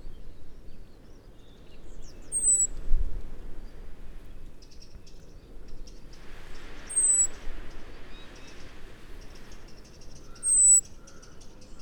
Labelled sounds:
Song Thrush (Turdus philomelos)